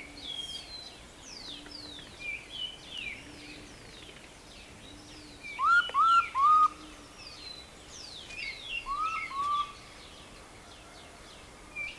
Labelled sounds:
Great Thrush (Turdus fuscater)